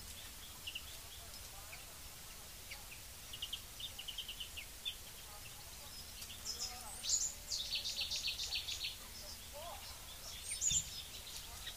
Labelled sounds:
Common Linnet (Linaria cannabina)